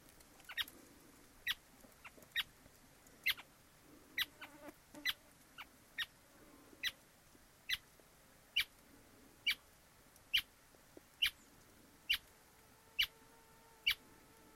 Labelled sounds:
Brasilia Tapaculo (Scytalopus novacapitalis)
- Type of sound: song
- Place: Brazil P. N. Serra da Canastra, Minas Gerais., Brazil
- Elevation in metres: 1357
- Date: 2011-03-01 13:40